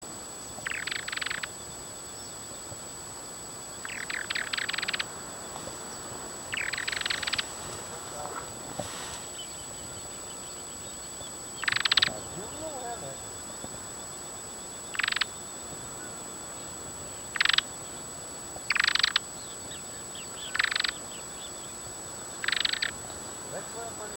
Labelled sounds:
Chotoy Spinetail (Schoeniophylax phryganophilus)
- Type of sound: call
- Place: Reserva Biológica do Mato Grande - Arroio Grande, Rio Grande do Sul, Brazil
- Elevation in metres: 0
- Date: 2008-05-17 10:05